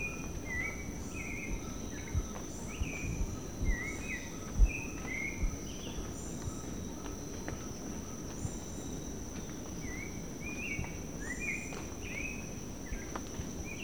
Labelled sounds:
Pale-vented Thrush (Turdus obsoletus)
- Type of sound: song